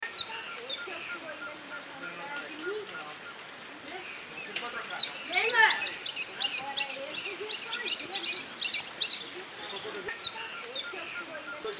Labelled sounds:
White-collared Swift (Streptoprocne zonaris)
- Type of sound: song
- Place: Viçosa, Minas Gerais, Brazil
- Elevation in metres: 800
- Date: 2011-09-16 11:00